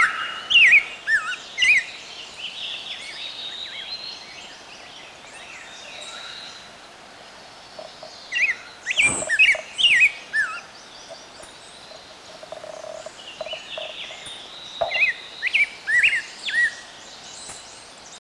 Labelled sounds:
Golden Grosbeak (Pheucticus chrysogaster)
- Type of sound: song